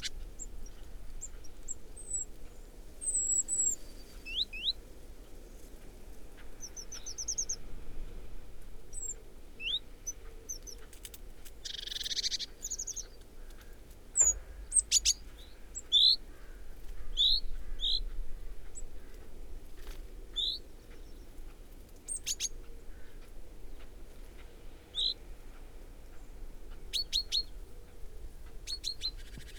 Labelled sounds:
Great Tit (Parus major)
- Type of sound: call